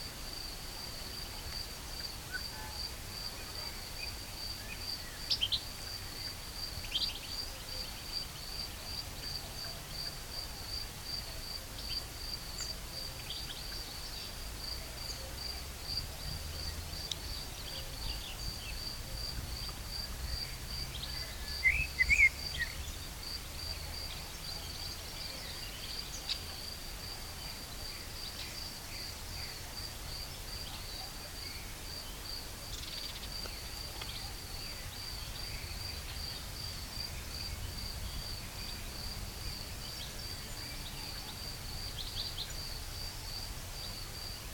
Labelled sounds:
Common Cuckoo (Cuculus canorus)
- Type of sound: song